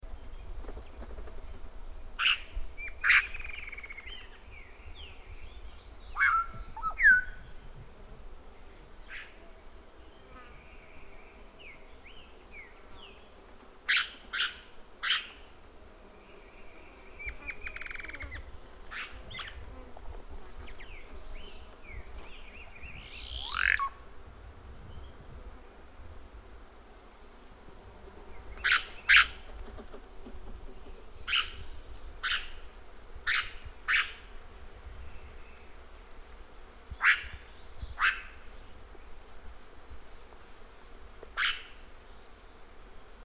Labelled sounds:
Red-rumped Cacique (Cacicus haemorrhous)
- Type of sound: song
- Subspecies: affinis
- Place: Forestal Belga (Cruce Caballero), San Pedro, Misiones, Argentina
- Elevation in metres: 420
- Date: 2019-10-17 10:00
- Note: BLL530-31 "AVES ARGENTINAS/AOP Inventario Fauna"